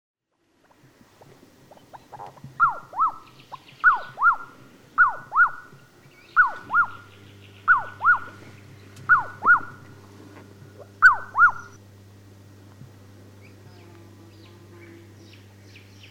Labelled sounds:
Freckled Nightjar (Caprimulgus tristigma)
- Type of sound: song
- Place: Erongo Wilderness Lodge, Namibia
- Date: 2016-11-12 5:15
- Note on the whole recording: Soft calls and song